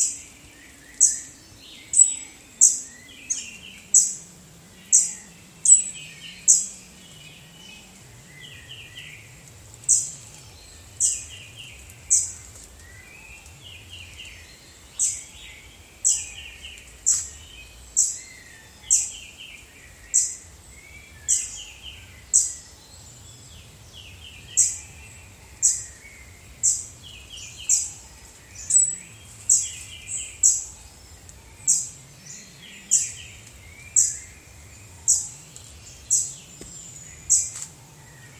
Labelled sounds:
Violet Sabrewing (Campylopterus hemileucurus)
- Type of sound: song